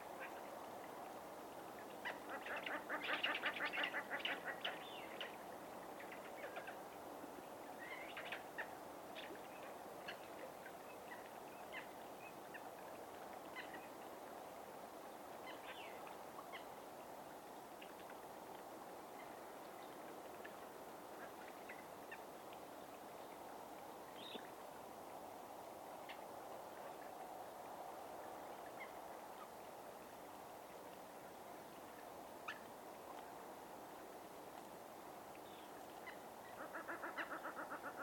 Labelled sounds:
Black-tailed Godwit (Limosa limosa)
- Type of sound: call